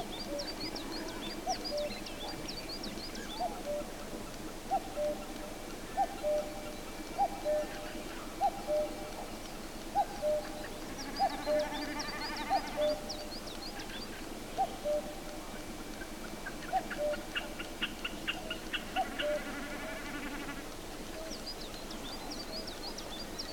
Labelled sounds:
Common Snipe (Gallinago gallinago)